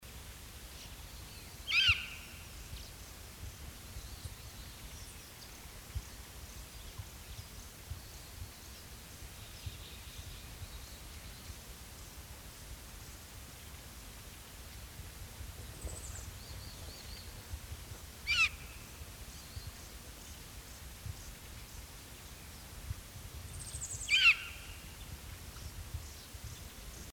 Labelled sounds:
Variable Hawk (Geranoaetus polyosoma)
- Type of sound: alarm call
- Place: Salta: Finca El Candado, Argentina
- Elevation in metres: 2950
- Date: 2012-11-11 11:00